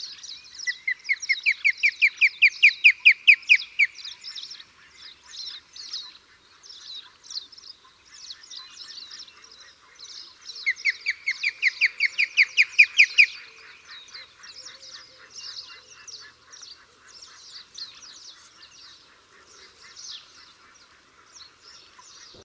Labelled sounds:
Western Osprey (Pandion haliaetus)
- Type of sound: allarmcall